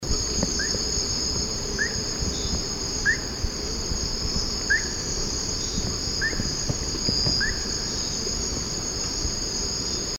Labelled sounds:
Short-tailed Nighthawk (Lurocalis semitorquatus)
- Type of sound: flight call
- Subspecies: stonei
- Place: Manabí: Río Ayampe, Ecuador
- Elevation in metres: 50
- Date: 1991-12-31 5:56